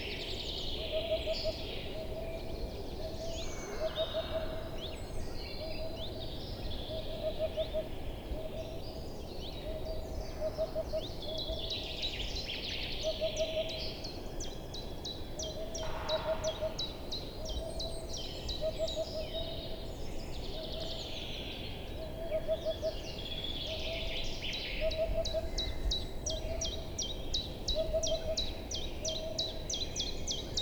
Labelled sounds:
Eurasian Hoopoe (Upupa epops)